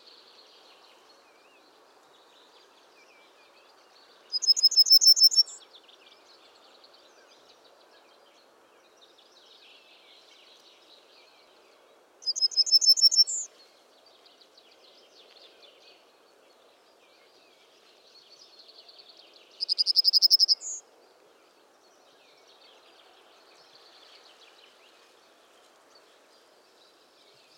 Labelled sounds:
Yellowhammer (Emberiza citrinella)